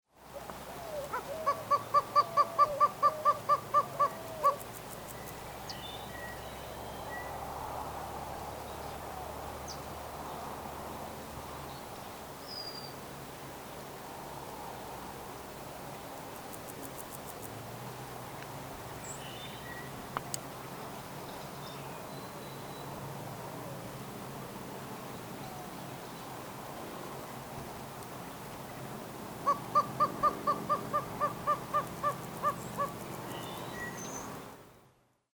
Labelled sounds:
Greater Roadrunner (Geococcyx californianus)
- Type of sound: call, song
- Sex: female
- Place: Granite Reef, Maricopa County, Arizona, United States
- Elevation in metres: 400
- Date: 2009-05-17 14:53
- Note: This call is produced by the female. Bird not seen. Recorded in mesquite bosque beside the Salt River